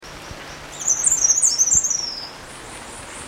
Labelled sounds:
Ochraceous Wren (Troglodytes ochraceus)
- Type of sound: song
- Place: Panama Altos del Maria, Panama
- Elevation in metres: 1000
- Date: 2009-02-26 08:00